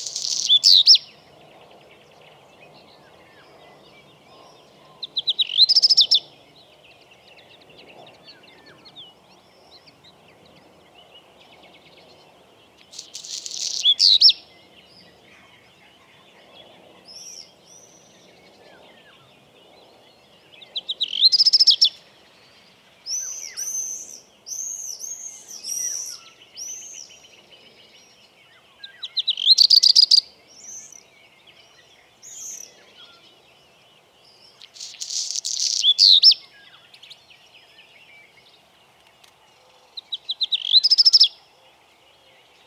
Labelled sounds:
Black Redstart (Phoenicurus ochruros)
- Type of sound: song